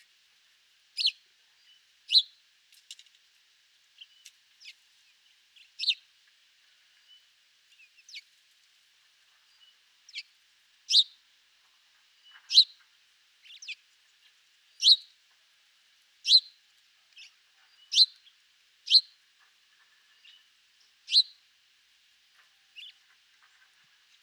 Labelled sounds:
House Sparrow (Passer domesticus)
- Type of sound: call
- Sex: male
- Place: San Augustin Etla, camino al bosque, Mexico
- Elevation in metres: 1900
- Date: 2021-02-03 12:30